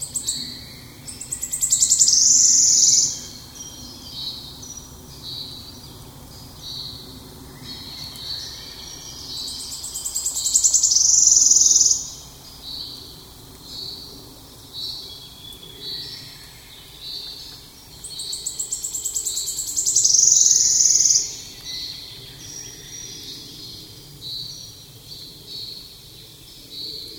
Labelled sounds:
Wood Warbler (Phylloscopus sibilatrix)
- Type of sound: song